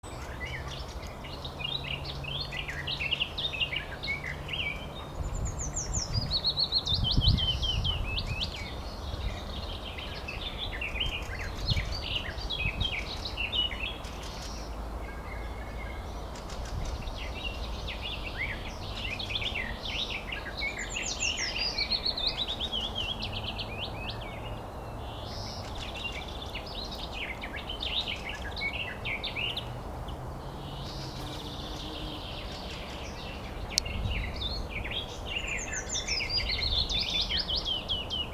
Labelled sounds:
Willow Warbler (Phylloscopus trochilus)
- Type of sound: song
- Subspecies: acredula
- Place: Cheboksary, gorod Cheboksary, Республика Чувашская - Чувашия, Russian Federation
- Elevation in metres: 190
- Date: 2018-06-02 08:00